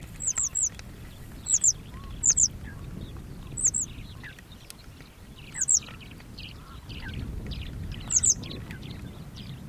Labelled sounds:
Eastern Yellow Wagtail (Motacilla tschutschensis)
- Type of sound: nocturnal flight call, song
- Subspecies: macronyx
- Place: Bayankhongor, Mongolia
- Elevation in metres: 1200
- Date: 2017-05-25 09:00